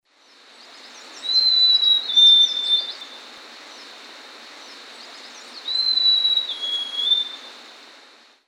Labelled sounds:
Buff-breasted Mountain Tanager (Dubusia taeniata)
- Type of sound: song
- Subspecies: taeniata
- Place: Pichincha: above Nono, Ecuador
- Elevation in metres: 2600